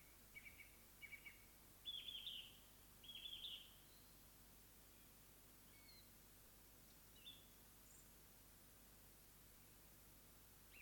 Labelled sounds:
Song Thrush (Turdus philomelos)
- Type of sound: song